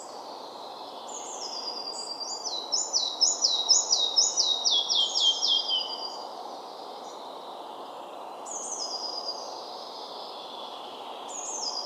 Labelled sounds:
Red-breasted Flycatcher (Ficedula parva)
- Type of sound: song
- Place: Stora Tuvan, Umeå, Västerbottens län, Sweden
- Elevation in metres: 0
- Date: 2017-05-22 07:00